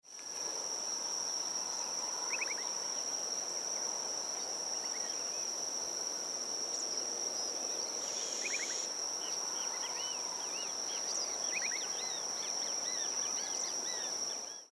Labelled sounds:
Upland Sandpiper (Bartramia longicauda)
- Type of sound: flight call
- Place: Mana, rice fields, French Guiana
- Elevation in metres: 2
- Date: 2008-10-18